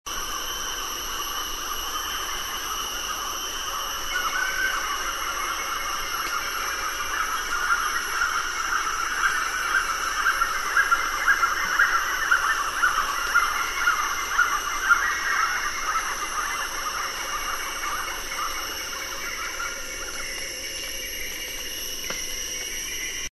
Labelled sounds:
Bushy-crested Hornbill (Anorrhinus galeritus)
- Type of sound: call
- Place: Cabang Panti, Gunung Palung National Park, West Kalimantan, Borneo, Indonesia
- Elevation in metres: 60
- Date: 2000-10-12
- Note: Group